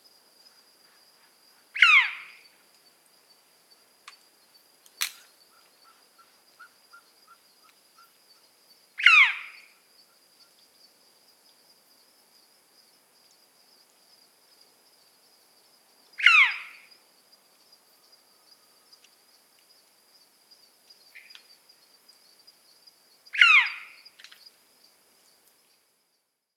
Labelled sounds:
Australian Owlet-nightjar (Aegotheles cristatus)
- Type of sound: call